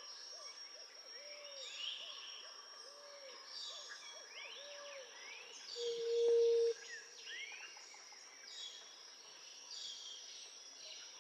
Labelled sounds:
Social Flycatcher (Myiozetetes similis)